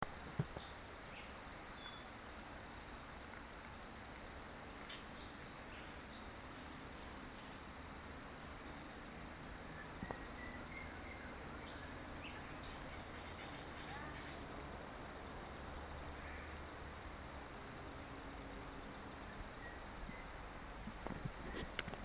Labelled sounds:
White-bellied Emerald (Chlorestes candida)
- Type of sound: song
- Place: La Quebradona, Hda Montecristo, Santa Rosa de Copán, Departamento de Copán, Honduras
- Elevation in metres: 850
- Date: 2017-06-13 17:00